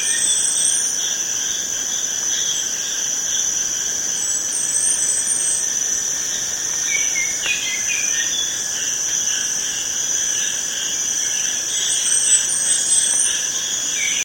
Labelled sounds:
Sierra Madre Ground Warbler (Robsonius thompsoni)
- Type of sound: song